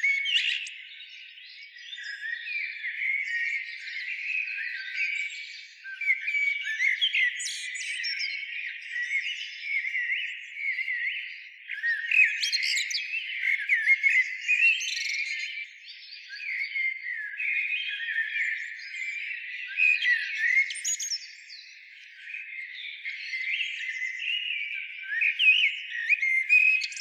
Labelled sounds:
Common Blackbird (Turdus merula)
- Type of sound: song